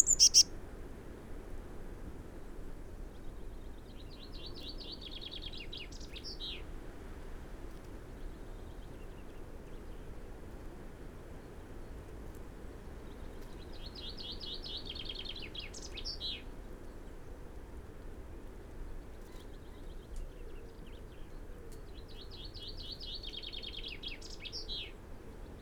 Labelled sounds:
Eurasian Blue Tit (Cyanistes caeruleus)
- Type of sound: call